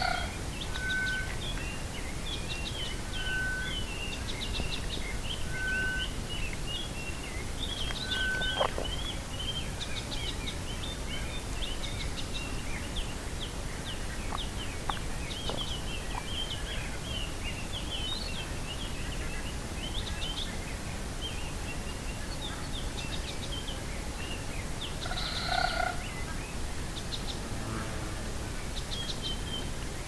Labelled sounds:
African Broadbill (Smithornis capensis)
- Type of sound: song